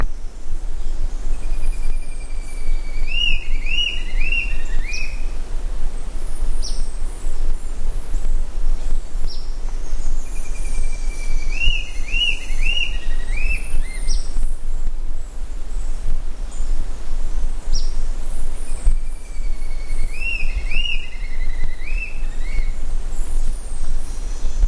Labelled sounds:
Brown-billed Scythebill (Campylorhamphus pusillus)
- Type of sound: call
- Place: Mashpi Road, Pichincha, Ecuador
- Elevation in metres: 1200
- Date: 2010-07-18 11:08